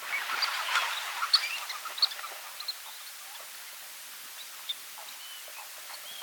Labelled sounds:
Little Stint (Calidris minuta)
- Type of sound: flight call
- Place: Saintes-Maries-de-la-Mer, Bouches-du-Rhône, Provence-Alpes-Côte d'Azur, France
- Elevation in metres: 0
- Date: 2017-08-15 07:00